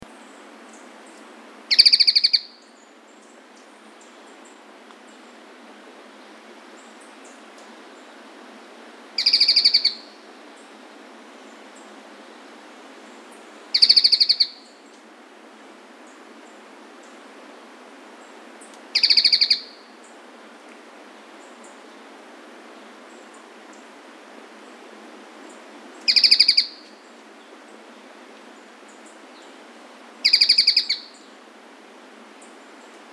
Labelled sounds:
Silvery-fronted Tapaculo (Scytalopus argentifrons)
- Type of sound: alarm call
- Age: adult
- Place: Las Cataratas Lodge, Copey, Dota, Provincia de Cartago, Costa Rica
- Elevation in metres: 2800
- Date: 2019-07-27 15:00